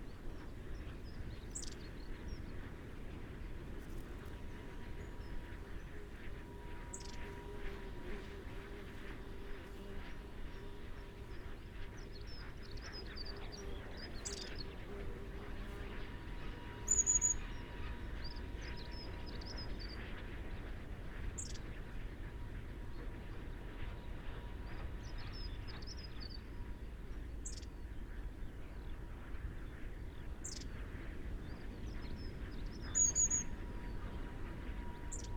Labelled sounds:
Long-tailed Tit (Aegithalos caudatus)
- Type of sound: call